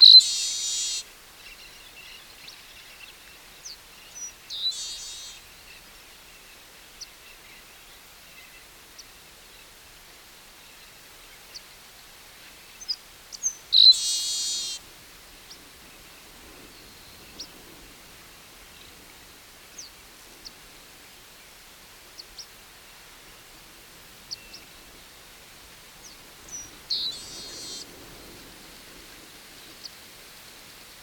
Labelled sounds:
White-browed Blackbird (Leistes superciliaris)